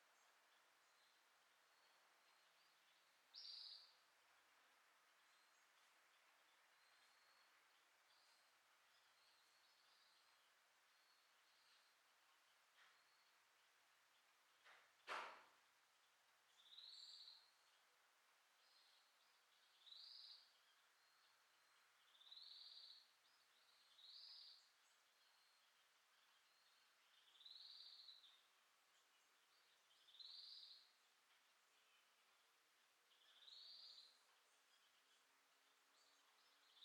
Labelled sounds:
Tropical Kingbird (Tyrannus melancholicus)
- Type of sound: Dawn song